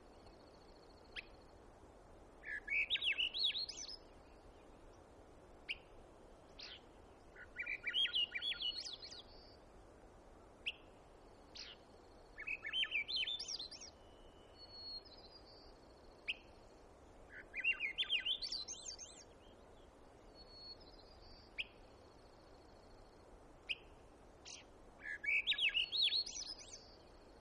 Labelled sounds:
Swainson's Thrush (Catharus ustulatus)
- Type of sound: song